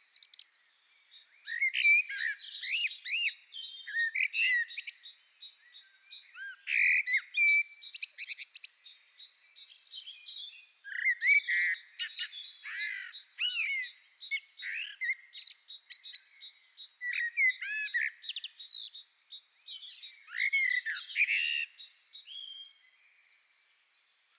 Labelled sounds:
Common Blackbird (Turdus merula)
- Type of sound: dawn song